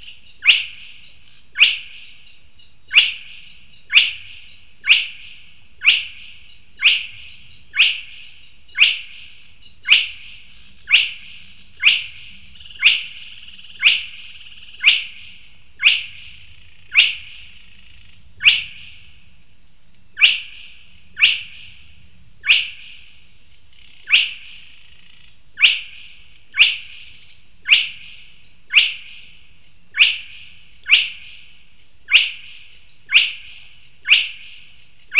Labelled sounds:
Spotted Crake (Porzana porzana)
- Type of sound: song